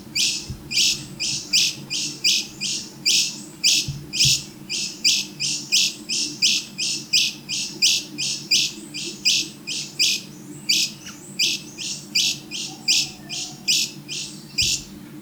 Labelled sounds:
Long-billed Hermit (Phaethornis longirostris)
- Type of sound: duet, song
- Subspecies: longirostris
- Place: Casa Blanca, Jesús Carranza, Veracruz, Mexico
- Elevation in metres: 70
- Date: 2023-04-10 09:30